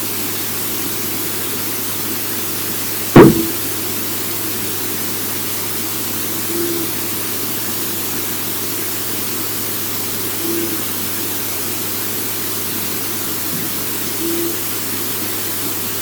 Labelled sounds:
Long-eared Owl (Asio otus)
- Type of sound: song